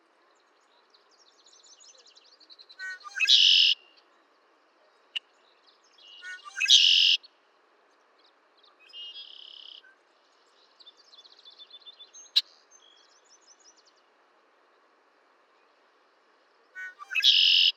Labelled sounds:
Red-winged Blackbird (Agelaius phoeniceus)